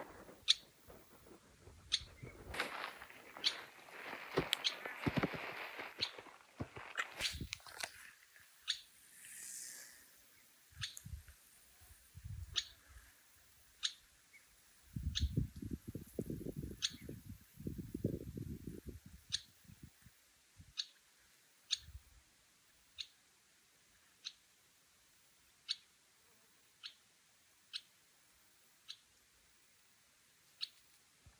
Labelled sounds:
African Goshawk (Accipiter tachiro)
- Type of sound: call